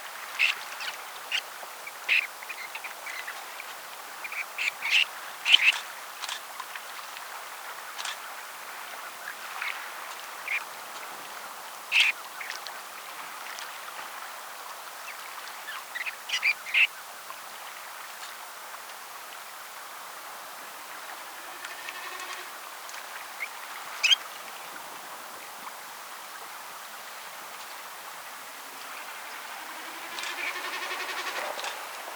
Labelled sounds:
Purple Sandpiper (Calidris maritima)
- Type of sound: call, flight call
- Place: Flatey Island, Iceland
- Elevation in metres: 0
- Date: 2018-07-17 10:00